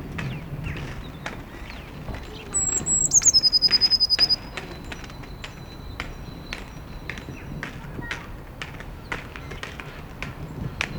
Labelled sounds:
Eurasian Blue Tit (Cyanistes caeruleus)
- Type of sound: song